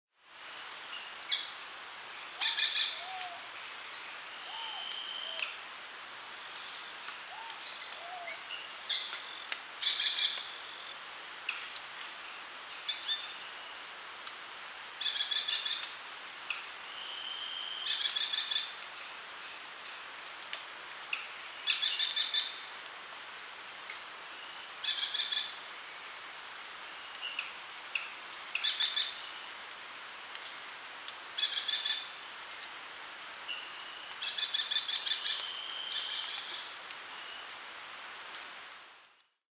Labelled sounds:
Duchess Lorikeet (Charmosynoides margarethae)
- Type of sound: call
- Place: Aiope headwaters, Kunua District, Autonomous Region of Bougainville, Papua New Guinea
- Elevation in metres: 1440
- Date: 2019-11-01 08:20